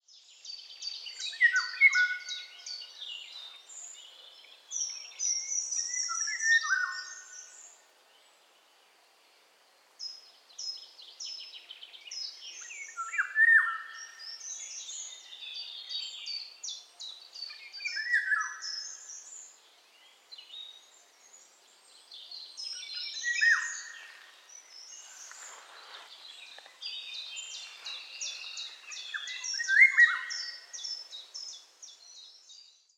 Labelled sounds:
Eurasian Golden Oriole (Oriolus oriolus)
- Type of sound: song
- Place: Parigné-l'Évêque, Sarthe, Pays de la Loire, France
- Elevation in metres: 90
- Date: 2021-05-19 16:30